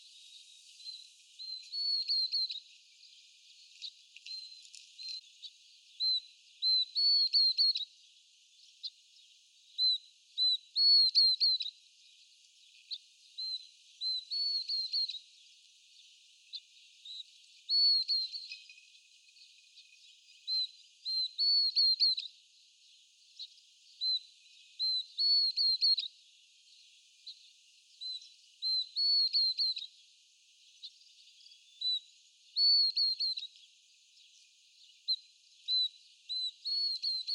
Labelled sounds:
Northern Beardless Tyrannulet (Camptostoma imberbe)
- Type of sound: song
- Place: Topolobampo, Ahome, Sinaloa, Mexico
- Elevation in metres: 0
- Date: 2020-06-22 06:30